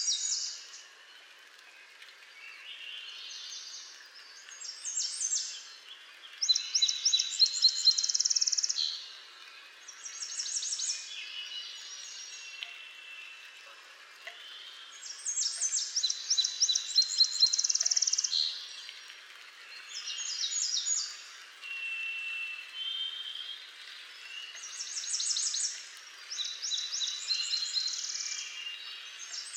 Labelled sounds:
Song Sparrow (Melospiza melodia)
- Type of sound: song